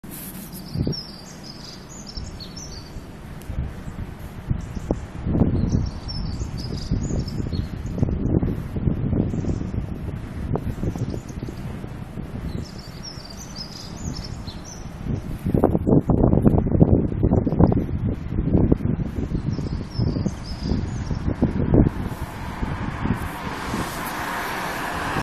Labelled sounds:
Dunnock (Prunella modularis)
- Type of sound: song
- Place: Landerneau, Finistère, Bretagne, France
- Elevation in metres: 10
- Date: 2016-12-06 11:30
- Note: Recorded in an urban area. I have no clue what bird it is